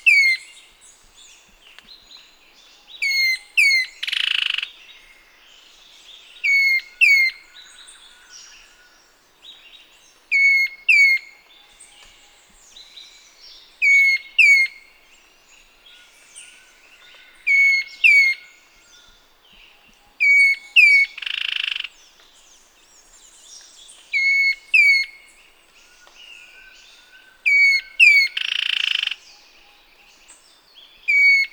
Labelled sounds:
Eastern Woodhaunter (Automolus subulatus)
- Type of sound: song